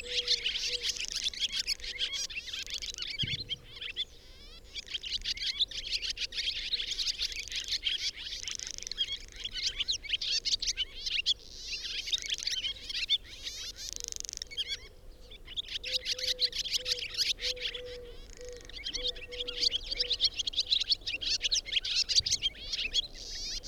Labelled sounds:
Barn Swallow (Hirundo rustica)
- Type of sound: song